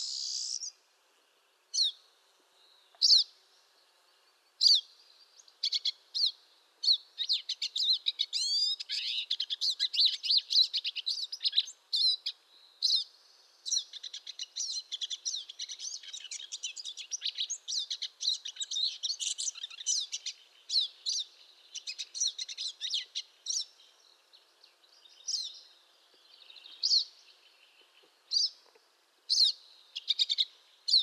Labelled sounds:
Pine Siskin (Spinus pinus)